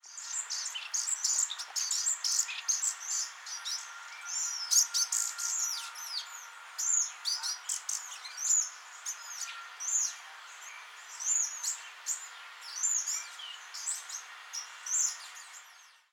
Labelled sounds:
Seychelles Sunbird (Cinnyris dussumieri)
- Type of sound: song
- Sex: male
- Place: Constance Lemuria, Praslin, Grand Anse Praslin, Seychelles
- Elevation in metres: 0
- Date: 2019-10-21 08:30
- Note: Two males singing on edge of golf course. High pass filter at 1000Hz/24db to remove worst of distant lawnmower (!)